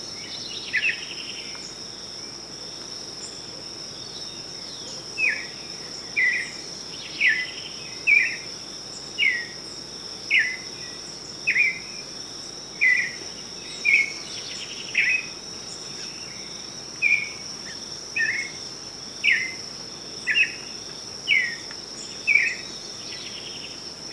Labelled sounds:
Maranon Thrush (Turdus maranonicus)
- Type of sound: song